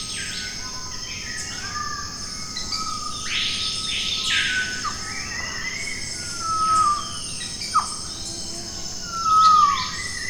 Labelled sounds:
Pavonine Quetzal (Pharomachrus pavoninus)
- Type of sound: song